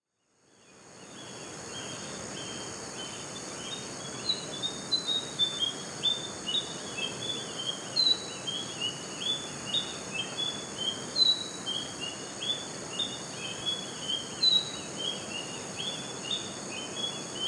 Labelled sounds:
Large-billed Gerygone (Gerygone magnirostris)
- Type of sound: song
- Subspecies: cairnsensis
- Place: Bramston Beach, Cairns Regional, Queensland, Australia
- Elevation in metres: 0
- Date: 2020-01-22 08:00